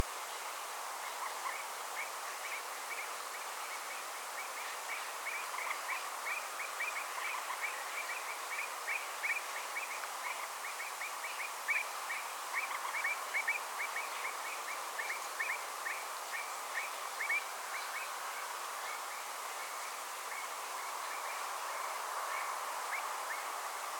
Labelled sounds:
Pied Avocet (Recurvirostra avosetta)
- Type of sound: flight call
- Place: Maarn, Utrechtse Heuvelrug, Utrecht, Netherlands
- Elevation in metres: 10
- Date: 2019-03-28 02:00